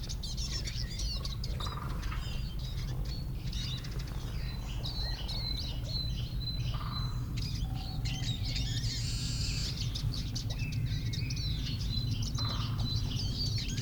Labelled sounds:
Eurasian Siskin (Spinus spinus)